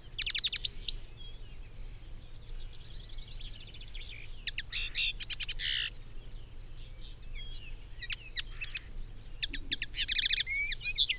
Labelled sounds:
Common Linnet (Linaria cannabina)